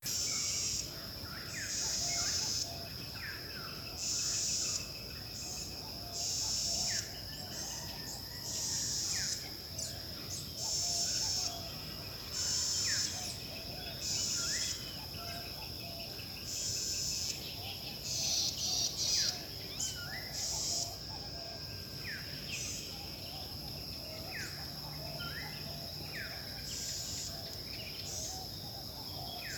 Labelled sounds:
Golden-headed Cisticola (Cisticola exilis)
- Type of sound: call, song
- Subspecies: alexandrae
- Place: Nightcliff, Darwin Municipality, Northern Territory, Australia
- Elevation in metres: 10
- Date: 2021-11-29 05:54